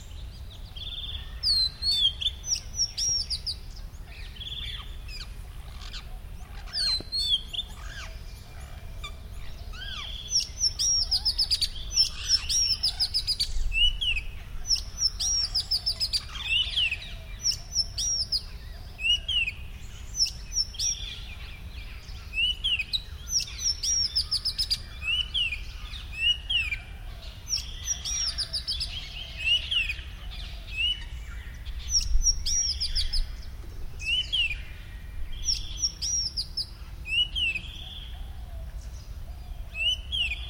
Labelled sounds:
Oriental Magpie-Robin (Copsychus saularis)
- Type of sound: song
- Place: India-, India
- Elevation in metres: 600
- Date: 2014-04-12 10:00